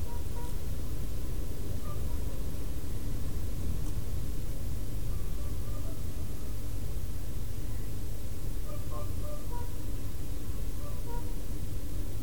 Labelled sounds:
Whooper Swan (Cygnus cygnus)